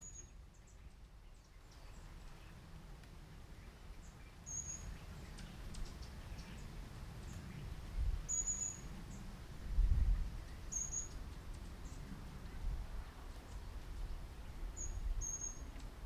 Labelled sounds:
Long-tailed Tit (Aegithalos caudatus)
- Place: Eğirdir, Eğirdir, Isparta, Turkey
- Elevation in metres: 900
- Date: 2022-09-23 14:30